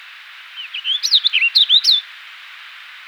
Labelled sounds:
Warbling Vireo (Vireo gilvus)
- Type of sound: song
- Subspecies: swainsoni
- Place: Colorado (near Telluride), San Miguel County, Colorado, United States
- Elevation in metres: 2700
- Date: 2017-07-02 08:06